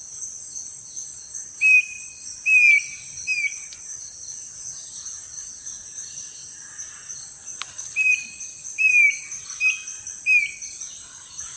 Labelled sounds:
Chestnut-backed Antbird (Poliocrania exsul)
- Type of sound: song